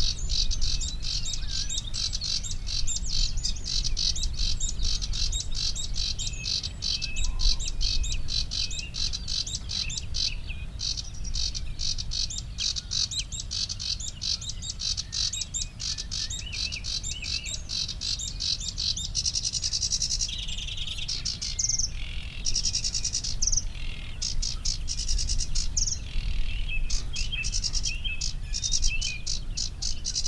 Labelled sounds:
Sedge Warbler (Acrocephalus schoenobaenus)
- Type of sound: song